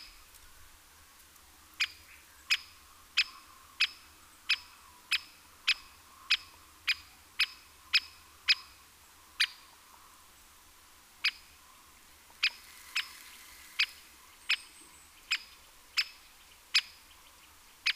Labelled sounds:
Great Spotted Woodpecker (Dendrocopos major)